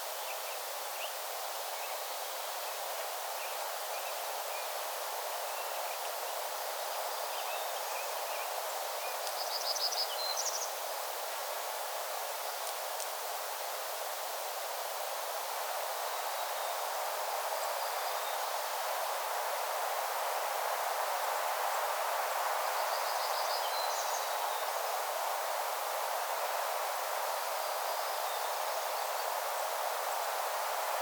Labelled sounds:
Red-breasted Sapsucker (Sphyrapicus ruber)
- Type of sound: call